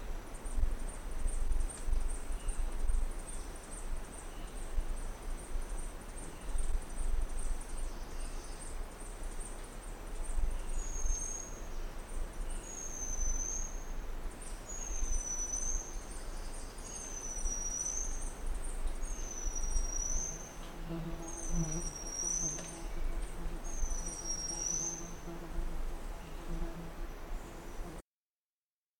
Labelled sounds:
Andean Laniisoma (Laniisoma buckleyi)